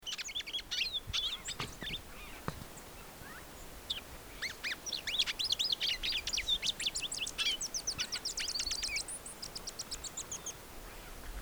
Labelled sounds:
Thick-billed Siskin (Spinus crassirostris)
- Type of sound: song
- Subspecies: amadoni
- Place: Polylepis grove near Pachama, XV Region, Chile
- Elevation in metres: 3800
- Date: 2015-10-03 08:00